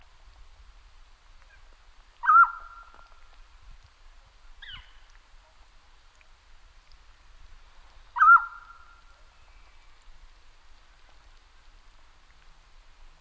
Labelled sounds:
Mountain Quail (Oreortyx pictus)
- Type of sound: song
- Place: Mount Laguna, CA, United States
- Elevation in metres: 1400
- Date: 2007-02-21 12:10
- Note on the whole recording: ID certainty 100%. (Archiv. tape 501 side A track 146 seq. A)